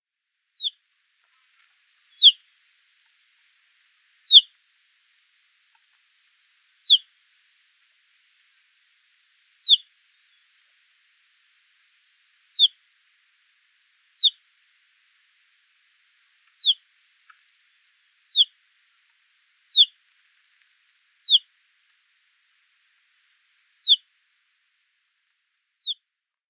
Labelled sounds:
Capped Wheatear (Oenanthe pileata)
- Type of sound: call
- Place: Klerksdorp, Southern DC, North West, South Africa
- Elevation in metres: 1400
- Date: 2019-10-20 08:30
- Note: Breeding birds possibly calling the the youngster on the ground